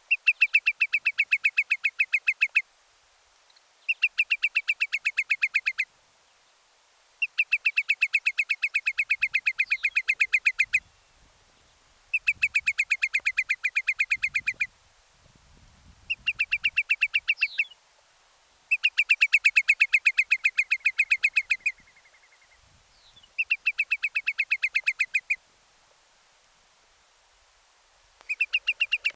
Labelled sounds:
Hudsonian Whimbrel (Numenius hudsonicus)
- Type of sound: song